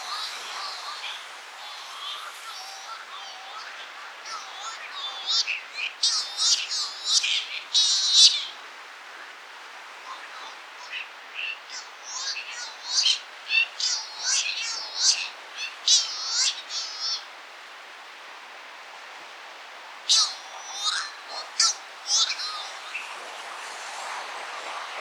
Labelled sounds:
Scopoli's Shearwater (Calonectris diomedea)